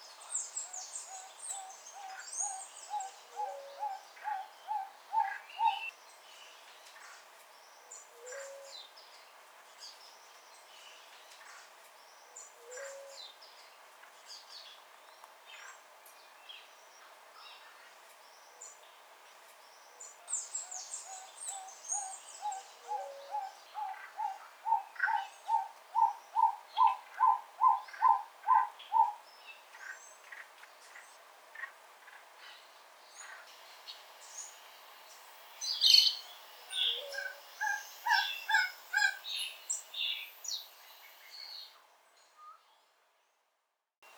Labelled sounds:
Black-tailed Trogon (Trogon melanurus)
- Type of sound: song